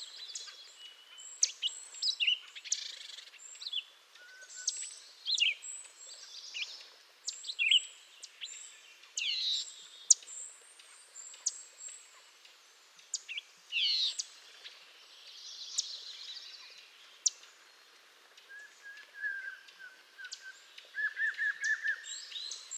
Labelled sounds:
Canada Jay (Perisoreus canadensis)
- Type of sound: call